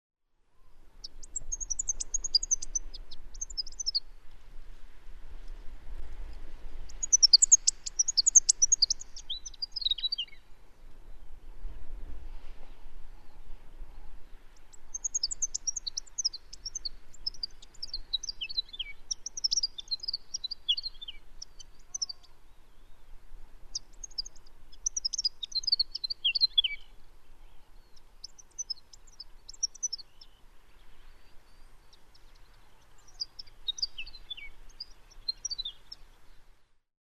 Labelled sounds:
Yellow-rumped Thornbill (Acanthiza chrysorrhoa)
- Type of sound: song
- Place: Avalon Beach, Victoria, Australia
- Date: 2023-10-12 17:00